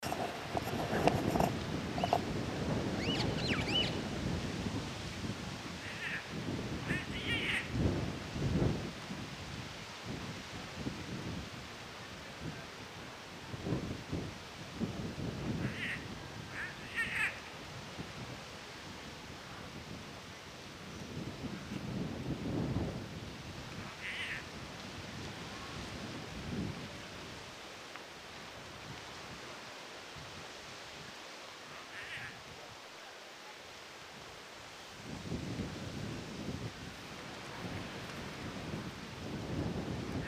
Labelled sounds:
Splendid Starling (Lamprotornis splendidus)
- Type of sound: call, song
- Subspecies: splendidus
- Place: Cassia Lodge, Buziga Hill, Kampala, Uganda
- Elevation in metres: 1317
- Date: 2010-07-05 18:30